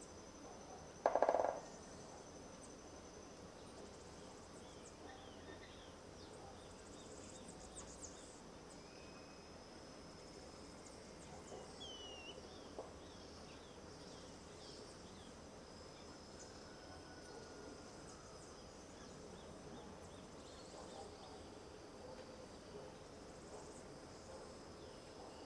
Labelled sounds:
Guayaquil Woodpecker (Campephilus gayaquilensis)